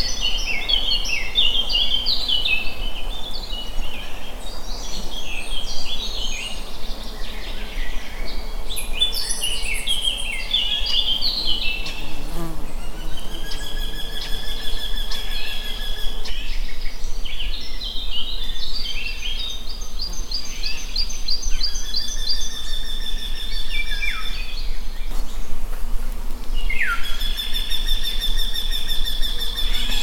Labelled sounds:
Eurasian Golden Oriole (Oriolus oriolus)